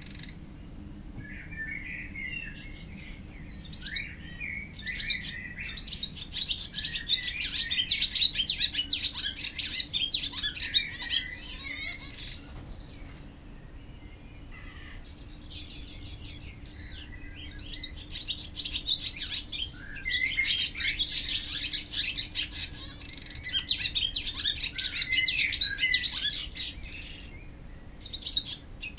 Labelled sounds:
Barn Swallow (Hirundo rustica)
- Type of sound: song